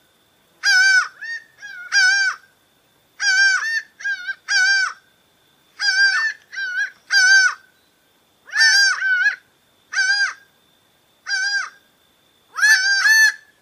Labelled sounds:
Laughing Falcon (Herpetotheres cachinnans)
- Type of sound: song